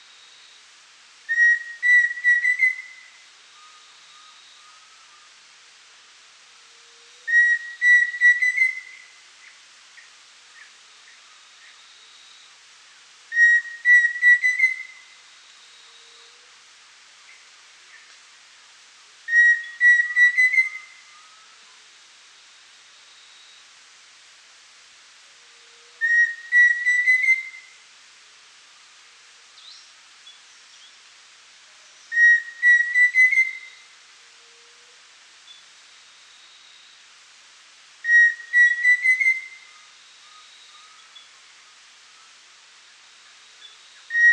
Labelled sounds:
Pheasant Cuckoo (Dromococcyx phasianellus)
- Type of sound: song